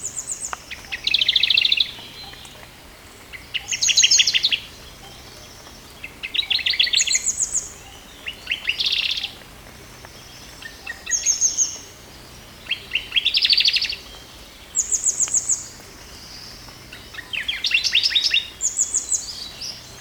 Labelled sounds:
Radde's Warbler (Phylloscopus schwarzi)